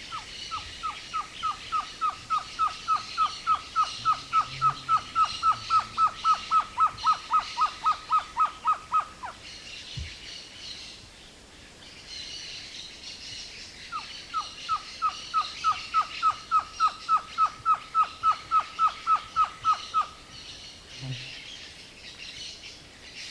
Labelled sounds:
Green-backed Trogon (Trogon viridis)